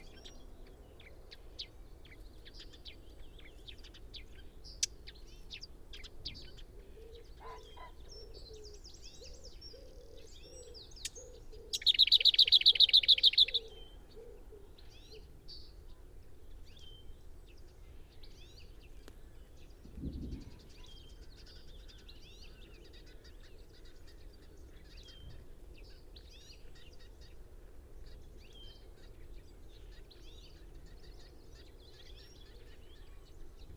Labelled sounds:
Lesser Whitethroat (Curruca curruca)